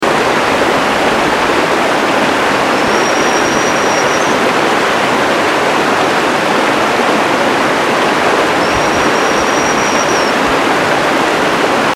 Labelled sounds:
Luzon Water Redstart (Phoenicurus bicolor)
- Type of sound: song
- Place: Sagada, Mountain Province, Luzon, Philippines
- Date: 2007-11-03
- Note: Male singing from rock against river noise